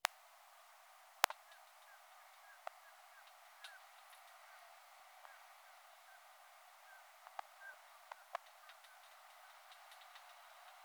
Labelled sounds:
Common Scoter (Melanitta nigra)
- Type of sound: nocturnal flight call
- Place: Scaldwell, Northamptonshire, United Kingdom
- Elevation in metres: 110
- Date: 2021-03-18 21:54
- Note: Very windy, poor recording, sections deleted and noise reduction. Zoom H1 and parabolic